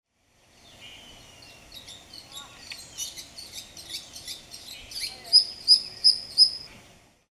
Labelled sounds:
Brown-backed Solitaire (Myadestes occidentalis)
- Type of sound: begging call, song
- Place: Parque El Boqueron, El Salvador
- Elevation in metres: 1800
- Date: 2016-03-20 11:00
- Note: An unusual song, perhaps a nestling song. Observed and photographed